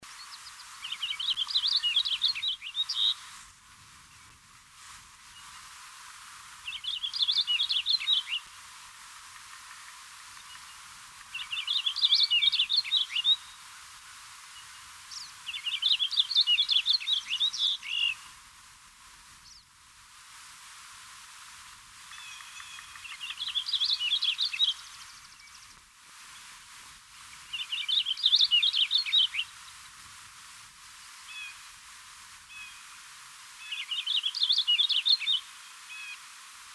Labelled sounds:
Purple Finch (Haemorhous purpureus)
- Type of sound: song
- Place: Wawatam Township (near Mackinaw City), Emmet County, Michigan, United States
- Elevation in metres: 200
- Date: 2016-04-29 10:03